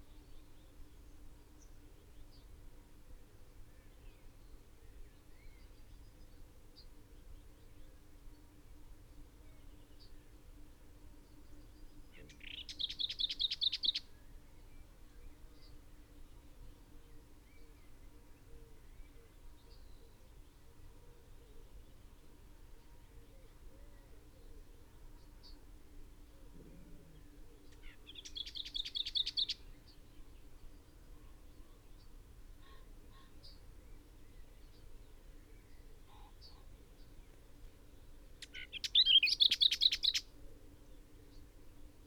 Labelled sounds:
Lesser Whitethroat (Curruca curruca)
- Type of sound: song